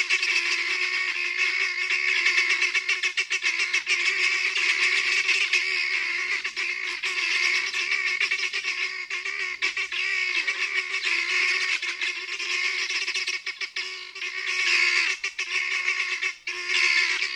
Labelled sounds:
Helmeted Guineafowl (Numida meleagris)
- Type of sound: alarm call